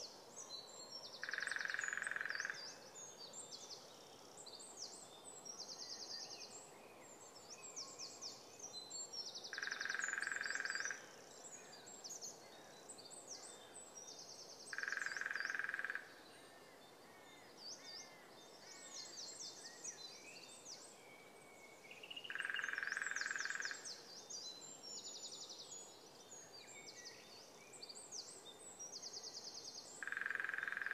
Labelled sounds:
Lesser Spotted Woodpecker (Dryobates minor)
- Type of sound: drumming
- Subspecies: comminutus
- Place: Breckland District, Norfolk, England, United Kingdom
- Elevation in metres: 30
- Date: 2018-03-26 07:30